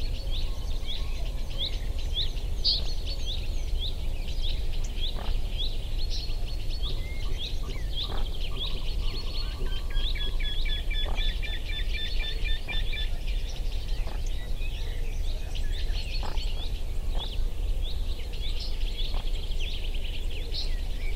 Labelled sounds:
Common Merganser (Mergus merganser)
- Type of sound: song